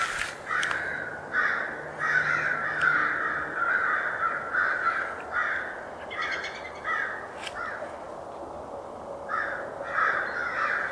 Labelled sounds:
American Crow (Corvus brachyrhynchos)
- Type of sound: alarm call
- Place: Harrison Township (near Harrison), Hamilton County, Ohio, United States
- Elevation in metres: 170
- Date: 2021-12-14 09:46
- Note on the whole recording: Six birds mobbing a large unseen raptor. Barred Owl (Strix varia) is consistently found here roosting in nearby Red Cedar (Juniperus virginiana)